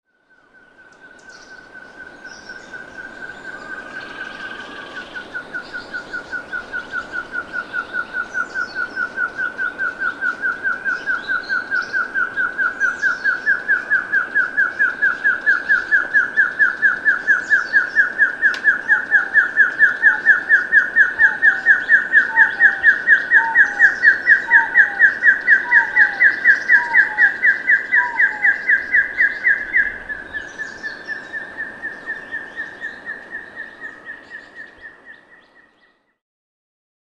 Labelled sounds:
Chestnut-bellied Partridge (Arborophila javanica)
- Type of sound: song
- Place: Gunung Gede National Park, Java, Indonesia
- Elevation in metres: 1350